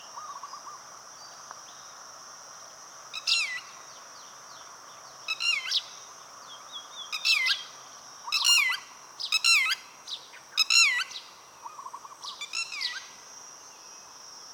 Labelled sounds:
Red-wattled Lapwing (Vanellus indicus)
- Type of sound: call
- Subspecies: atronuchalis
- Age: adult
- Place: Tambon Bang Kacha, Amphoe Mueang Chanthaburi, Chang Wat Chanthaburi, Thailand
- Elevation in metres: 0
- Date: 2019-08-19 09:15